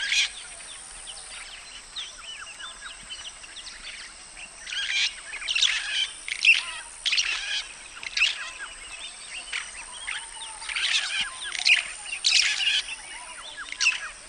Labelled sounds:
Grey-backed Fiscal (Lanius excubitoroides)
- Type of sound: song